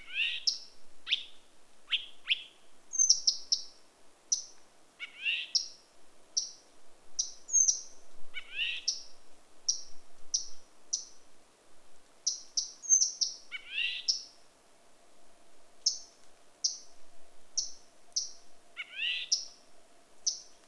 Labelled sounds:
Blyth's Reed Warbler (Acrocephalus dumetorum)